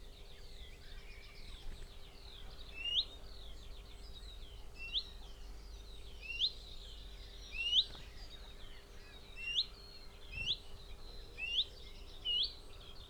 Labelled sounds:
Willow Warbler (Phylloscopus trochilus)